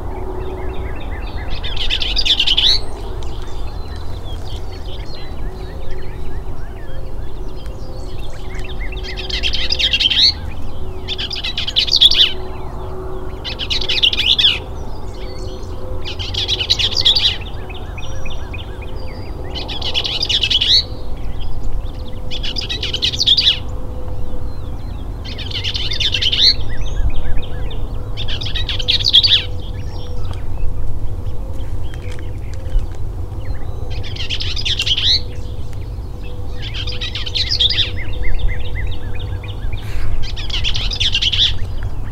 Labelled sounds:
Bell's Vireo (Vireo bellii)
- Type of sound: song